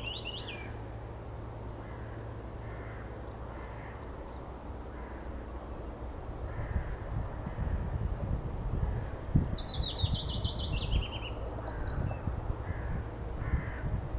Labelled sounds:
Willow Warbler (Phylloscopus trochilus)
- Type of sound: song